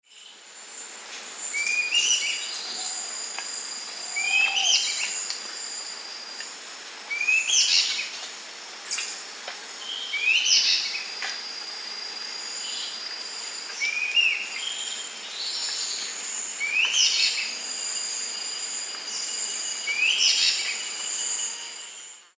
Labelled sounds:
Yellow-crowned Tyrannulet (Tyrannulus elatus)
- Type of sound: song
- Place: Esmeraldas: Awacachi Biological Corridor, Río Bogotá area, Ecuador
- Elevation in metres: 100